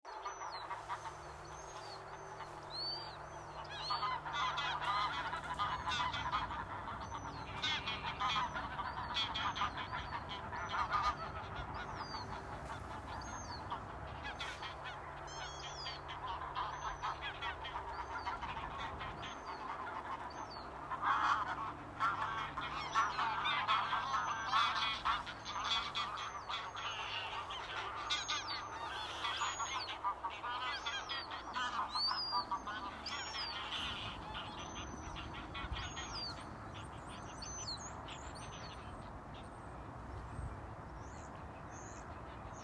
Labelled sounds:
Greylag Goose (Anser anser)
- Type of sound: alarm call, call
- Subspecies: anser
- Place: Baix Llobregat (near Viladecans), Barcelona, Catalunya, Spain
- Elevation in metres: 0
- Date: 2020-12-07 10:30